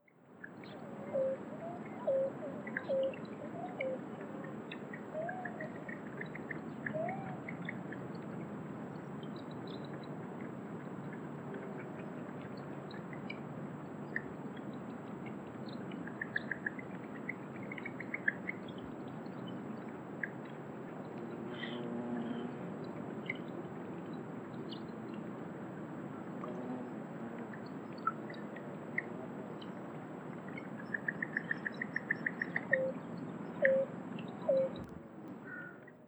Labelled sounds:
Pheasant-tailed Jacana (Hydrophasianus chirurgus)
- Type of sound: song
- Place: That Luang (south), Vientiane Prefecture, Laos
- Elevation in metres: 170
- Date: 2020-08-30 09:00
- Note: Rather distant singing bird